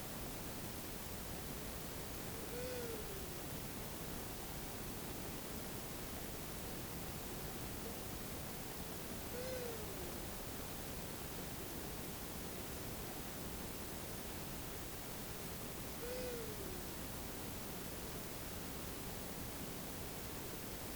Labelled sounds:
Long-eared Owl (Asio otus)